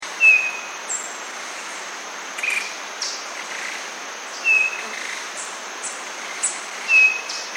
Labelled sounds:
Bronze-green Euphonia (Euphonia mesochrysa)
- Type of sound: call
- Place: Serranía Pilón, Pilón Lajas Biosphere Reserve, Beni, Bolivia
- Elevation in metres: 350
- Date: 1998-02-12 15:17
- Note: After playback. At 950 m. LNS #88063 (part of)